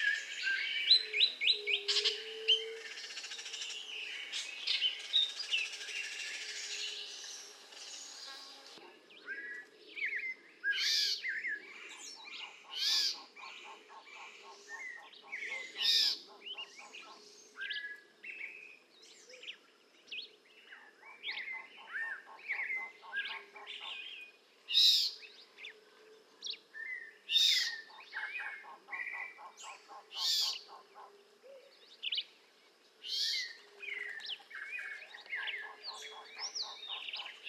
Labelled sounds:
Rufous-backed Thrush (Turdus rufopalliatus)
- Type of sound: song